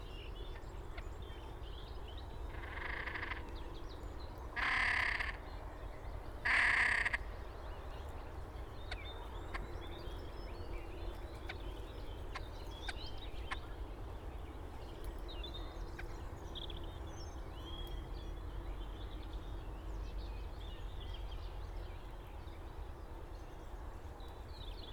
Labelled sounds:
Great Crested Grebe (Podiceps cristatus)
- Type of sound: call
- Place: Great Britain, Somerset, England, United Kingdom
- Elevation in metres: 0
- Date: 2019-04-26 13:53